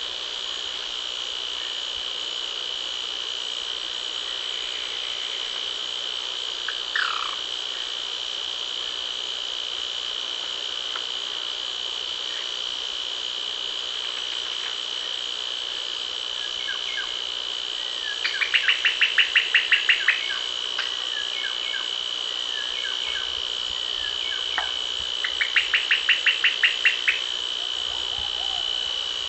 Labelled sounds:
White-cheeked Tody-Flycatcher (Poecilotriccus albifacies)